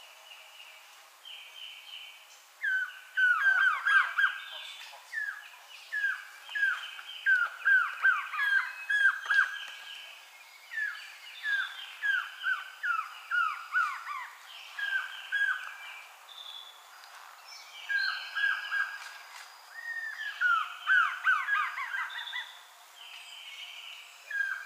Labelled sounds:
Collared Trogon (Trogon collaris)